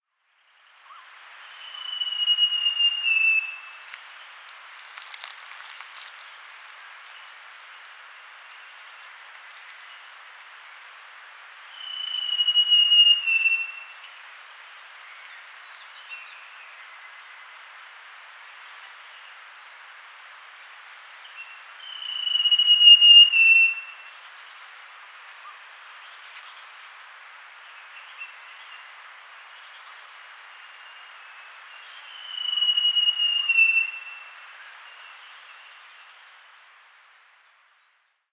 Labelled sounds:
Dark-backed Sibia (Heterophasia melanoleuca)
- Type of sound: song
- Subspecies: radcliffei
- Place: Doi Lang West Slope, Doi Pha Hom Pok National Park, Fang, Chiang Mai, Thailand
- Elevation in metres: 1700
- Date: 2023-04-11 10:21